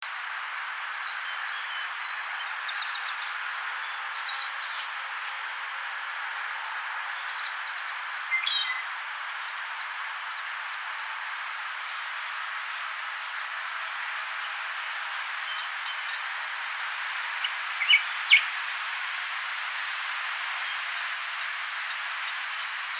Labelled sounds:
Black-headed Grosbeak (Pheucticus melanocephalus)
- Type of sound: song
- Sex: male
- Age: adult
- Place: Vanport Wetlands, North Porthland, Multnomah County, Oregon, United States
- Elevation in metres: 0
- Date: 2019-06-02 11:53